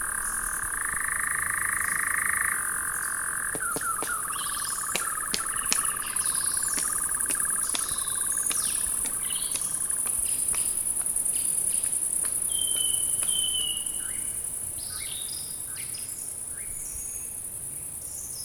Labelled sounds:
European Nightjar (Caprimulgus europaeus)
- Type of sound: call, song
- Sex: female, male
- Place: Gmina Kampinos (near Kampinos), warszawski zachodni, mazowieckie, Poland
- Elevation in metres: 70
- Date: 2016-07-03 21:00
- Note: Singing and clapping. One par in natural open area in pine forest